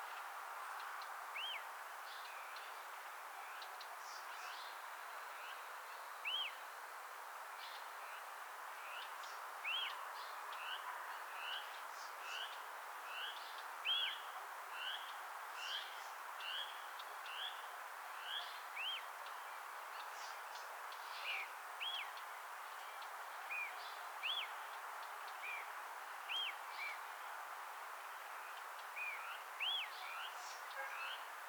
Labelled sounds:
Dusky Tapaculo (Scytalopus fuscus)
- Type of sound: song